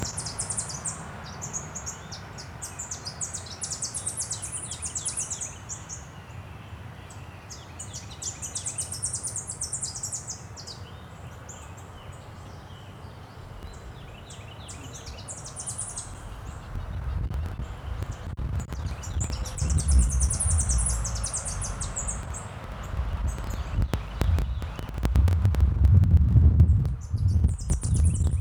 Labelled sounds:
Tennessee Warbler (Leiothlypis peregrina)
- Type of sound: call, song
- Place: Red River National Wildlife Refuge- Headquarters Unit, Bossier Parish, Louisiana, United States
- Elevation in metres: 50
- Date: 2015-04-25 12:25